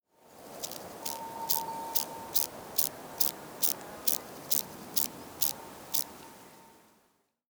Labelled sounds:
Pink-palped Toothed Grasshopper (Stenobothrus bolivarii)
- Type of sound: calling song
- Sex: male
- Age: adult
- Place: Puerto de la Fuenfria, Revenga, Segovia, Castilla y León, Spain
- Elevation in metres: 1800
- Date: 2017-07-14 13:40
- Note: Temperature unknown. High-pass filtered. dr100 mkIII + me66